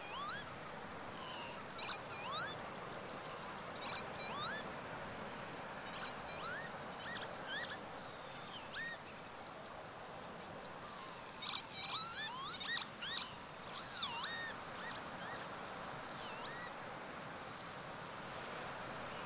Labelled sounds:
Northern Lapwing (Vanellus vanellus)
- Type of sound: nocturnal flight call